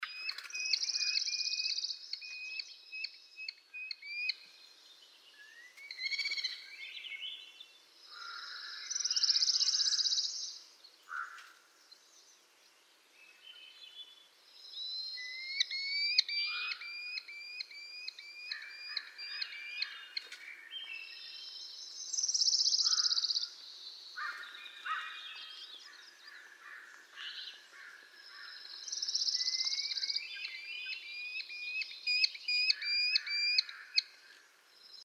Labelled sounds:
Merlin (Falco columbarius)
- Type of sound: call
- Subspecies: suckleyi
- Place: Meziadin Lake Provincial Park, British Columbia, Canada
- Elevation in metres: 260
- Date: 2014-06-25 06:03
- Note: 6th recording of long series of a nesting pair; shorter calls certainly came from adults; calls that sounded like begging calls came from a bird that was not seen well but could fly and was adult sized (it is late June; could be fledged begging young); this recording: presumed begging calls, adult calls off to side